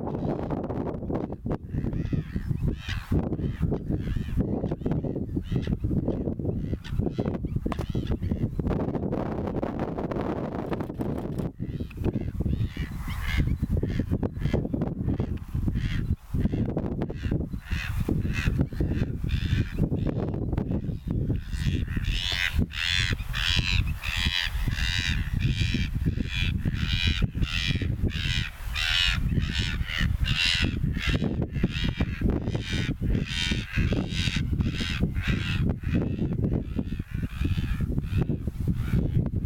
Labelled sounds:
Grey-headed Gull (Chroicocephalus cirrocephalus)
- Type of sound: call